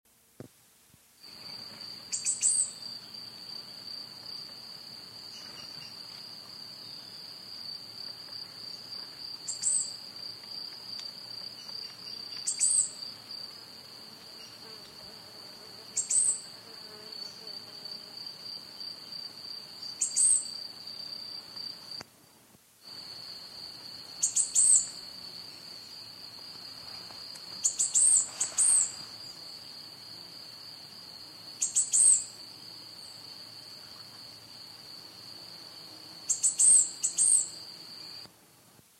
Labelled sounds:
Black-and-gold Tanager (Bangsia melanochlamys)
- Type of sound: song
- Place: RNA Arrierito Antioqueño, Anorí, Antioquia, Colombia
- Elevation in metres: 1750
- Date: 2007-06-16